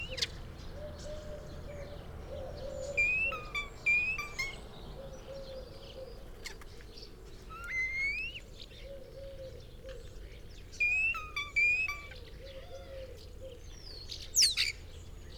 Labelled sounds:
Common Starling (Sturnus vulgaris)
- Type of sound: call, song
- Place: Ryedale District (near Helperthorpe), North Yorkshire, England, United Kingdom
- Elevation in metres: 80
- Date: 2017-08-27 08:38